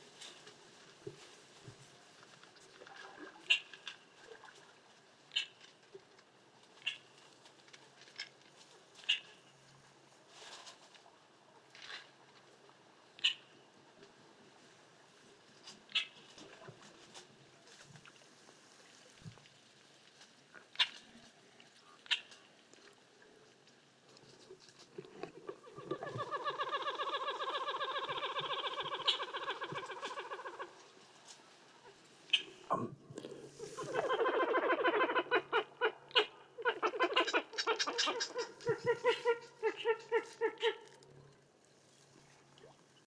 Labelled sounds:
Pied-billed Grebe (Podilymbus podiceps)